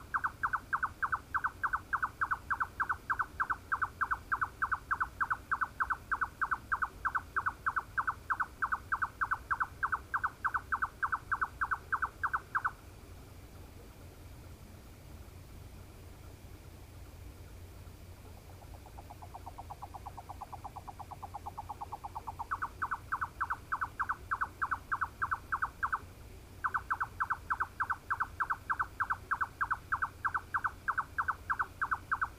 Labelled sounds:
Red-necked Nightjar (Caprimulgus ruficollis)